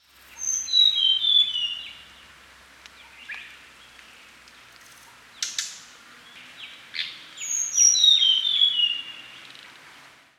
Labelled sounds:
Indochinese Blue Flycatcher (Cyornis sumatrensis)
- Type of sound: song
- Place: Huai Kha Khaeng Wildlife Sanctuary, Mae Poen District, Nakhon Sawan, Thailand
- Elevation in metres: 220
- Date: 2014-07-23 09:00